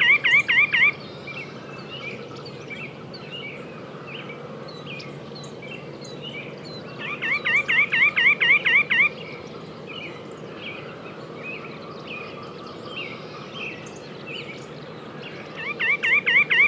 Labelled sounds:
White-breasted Nuthatch (Sitta carolinensis)
- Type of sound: song